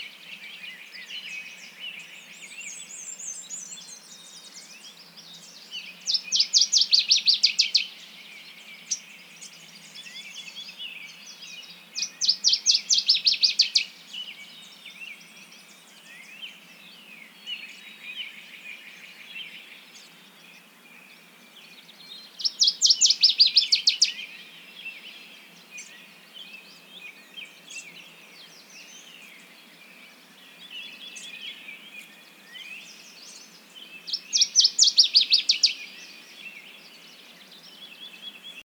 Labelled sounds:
Northern Waterthrush (Parkesia noveboracensis)